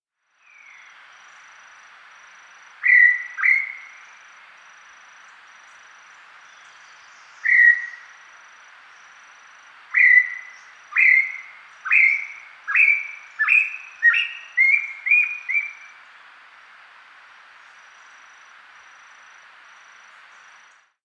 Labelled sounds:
Brown Tinamou (Crypturellus obsoletus)
- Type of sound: call
- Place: Pozuzo area, Pasco, Peru
- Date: 2008-08-04 09:30
- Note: ID certainty 100%. (Archiv. tape 537 side A track 55 seq. A)